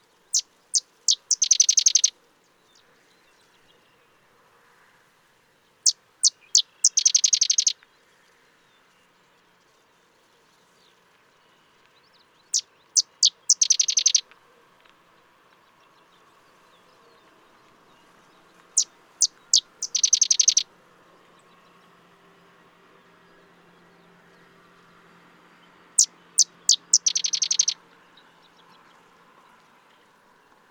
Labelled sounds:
Sedge Wren (Cistothorus stellaris)